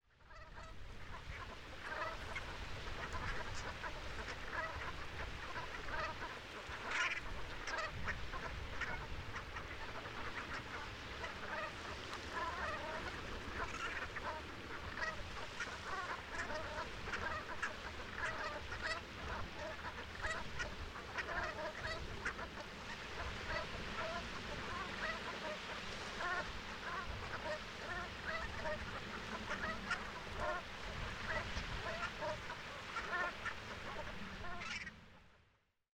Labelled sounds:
Brant Goose (Branta bernicla)
- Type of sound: call
- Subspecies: bernicla
- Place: City of Canterbury (near Birchington-on-Sea), Kent, England, United Kingdom
- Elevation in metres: 0
- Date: 2023-01-19 13:30
- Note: Small flock of about 30 birds were feeding on the mud on low tide